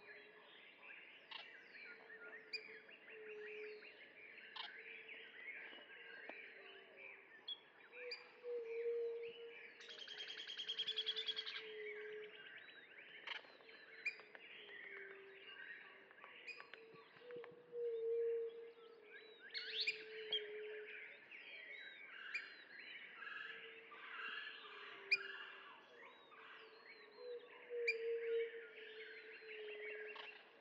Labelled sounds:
White-tipped Dove (Leptotila verreauxi)
- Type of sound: song